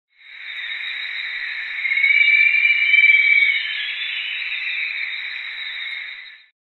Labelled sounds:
Sucre Antpitta (Grallaricula cumanensis)
- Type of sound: song
- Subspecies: pariae
- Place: Cerro Humo, Sucre, Venezuela
- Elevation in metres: 600
- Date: 2003-07-30 06:15
- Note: ID certainty 100%. (Archiv. tape 173 side B track 31 seq. A)